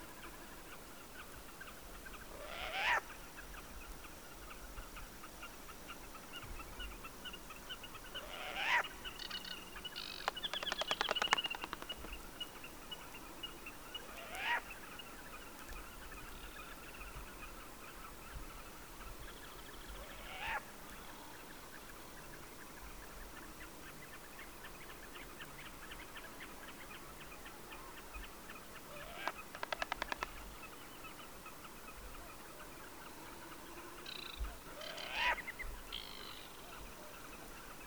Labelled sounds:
Short-eared Owl (Asio flammeus)